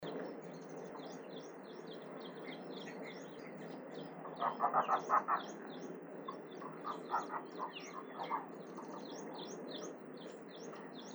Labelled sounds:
Blue-faced Malkoha (Phaenicophaeus viridirostris)
- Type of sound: flight call
- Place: Divar Island, North Goa, Goa, India
- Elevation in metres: 0
- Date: 2021-06-20 10:40
- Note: Seen a pair chasing each other